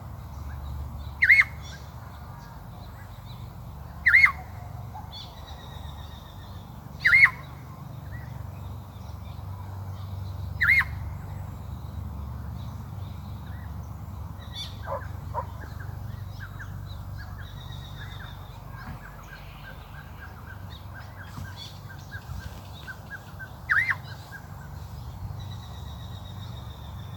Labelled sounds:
Little Friarbird (Philemon citreogularis)
- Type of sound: song
- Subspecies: sordidus
- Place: Charles Darwin University, Darwin Municipality, Northern Territory, Australia
- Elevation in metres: 10
- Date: 2021-06-17 18:30